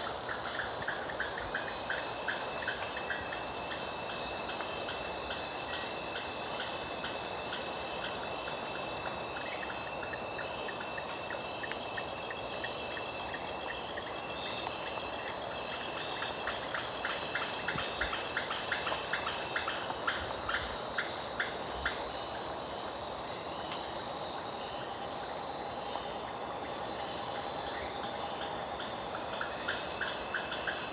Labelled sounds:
Black-capped Screech Owl (Megascops atricapilla)
- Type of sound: song